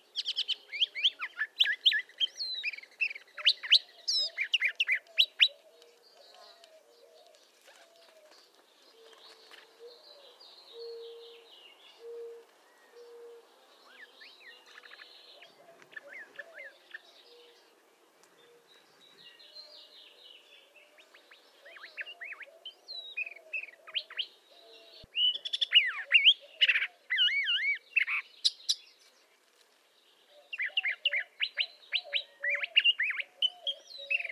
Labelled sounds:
Curve-billed Thrasher (Toxostoma curvirostre)